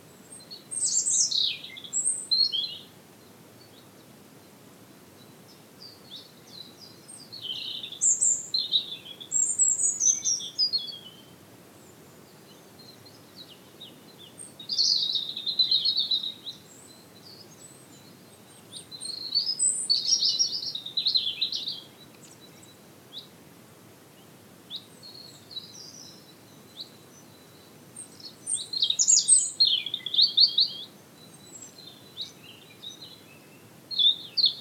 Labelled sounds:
European Robin (Erithacus rubecula)